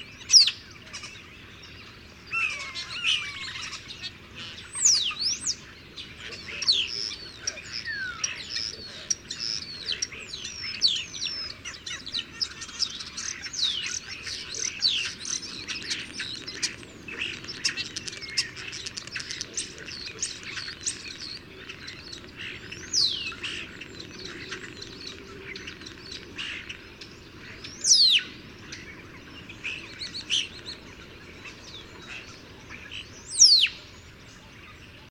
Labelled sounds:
Common Starling (Sturnus vulgaris)